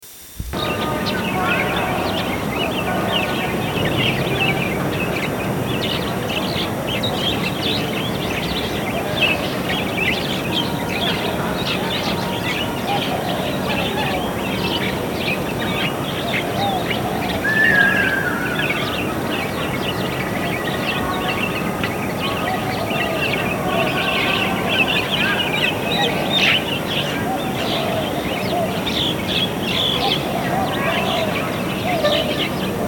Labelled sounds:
Red-billed Starling (Spodiopsar sericeus)
- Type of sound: call
- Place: Nanchang, Jiangxi, China
- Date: 1996-03-01